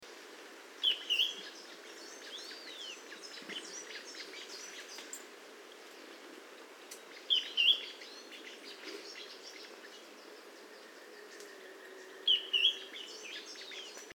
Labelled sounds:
Ferruginous Antbird (Drymophila ferruginea)
- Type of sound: song?
- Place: trail between Hotel Donati and Hotel Simon, Itatiaia NP, RJ, Brazil
- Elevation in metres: 1000
- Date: 2010-08-30 10:28